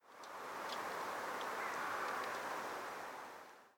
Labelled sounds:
Little Bittern (Ixobrychus minutus)
- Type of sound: nocturnal flight call
- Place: Tarnos, Landes, Nouvelle-Aquitaine, France
- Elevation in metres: 40
- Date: 2022-03-29 21:40